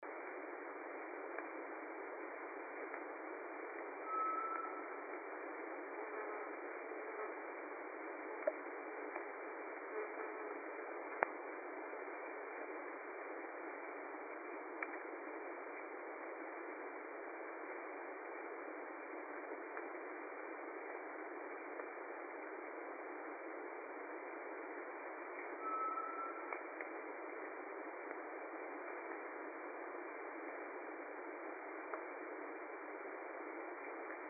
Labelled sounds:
Solitary Tinamou (Tinamus solitarius)
- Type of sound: call
- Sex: male
- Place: Fazenda Bananeiras, Estação Ecológica de Murici, State of Alagoas, Brazil
- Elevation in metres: 550
- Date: 2010-02-21 05:30